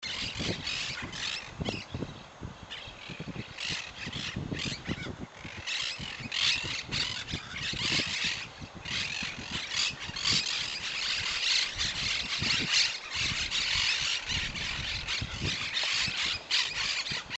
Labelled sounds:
Monk Parakeet (Myiopsitta monachus)
- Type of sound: call
- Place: Río Santa Lucía, Lavalleja, Uruguay
- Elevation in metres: 00
- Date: 2005-02-20 15:15